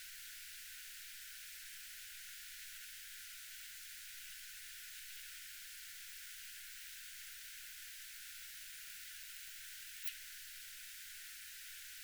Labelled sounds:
Odontura glabricauda
- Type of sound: calling song
- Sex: male
- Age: adult
- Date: 2007-05-20 23:00
- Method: studio recording
- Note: original filename: ODSP0715.wav, in Gaze-Käseglocke; Mikro-Entfernung 15 cm; Genrad neu Batterien; Tier läuft während Aufnahme umher, unterschiedliche Orientierung zu Mikro